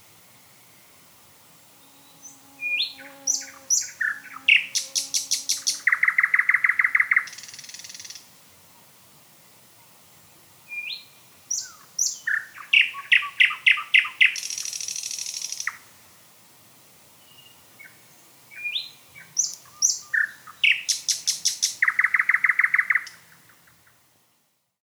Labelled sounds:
Thrush Nightingale (Luscinia luscinia)
- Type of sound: song